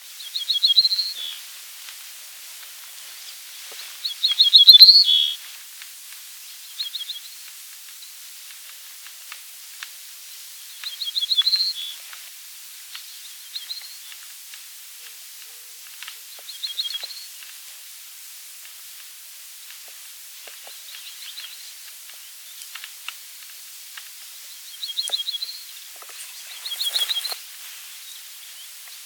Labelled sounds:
Ortolan Bunting (Emberiza hortulana)
- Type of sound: song
- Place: Aumelas, Hérault, Occitanie, France
- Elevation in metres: 200
- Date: 2017-04-22 15:00